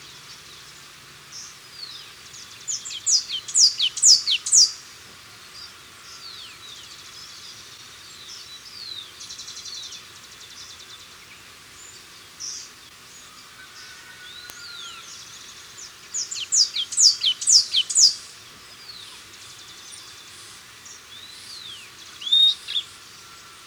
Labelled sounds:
Blue-and-yellow Tanager (Rauenia bonariensis)
- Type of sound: song